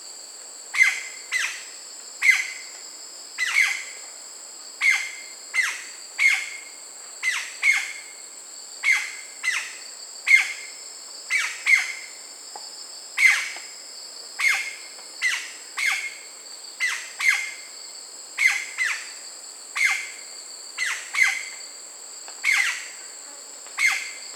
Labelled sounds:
White-bellied Woodpecker (Dryocopus javensis)
- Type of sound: call